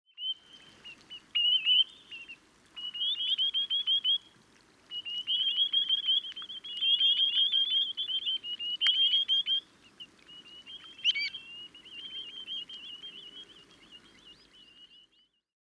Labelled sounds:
Grey-tailed Tattler (Tringa brevipes)
- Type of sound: call
- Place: Omaha beach, Ishigaki-jima, Japan
- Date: 2015-05-26 15:30